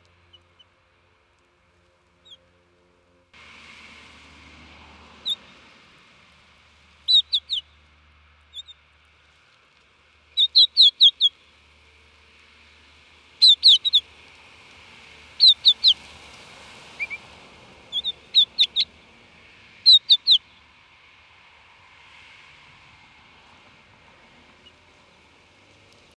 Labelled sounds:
Pine Grosbeak (Pinicola enucleator)
- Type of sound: call